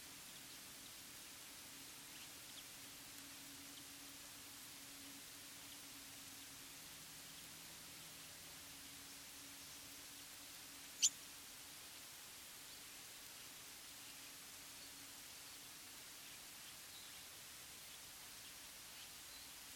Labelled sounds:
Great Tit (Parus major)
- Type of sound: call